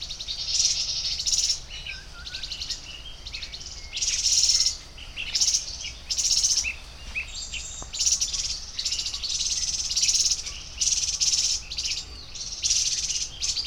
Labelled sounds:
Huet's Fulvetta (Alcippe hueti)
- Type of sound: call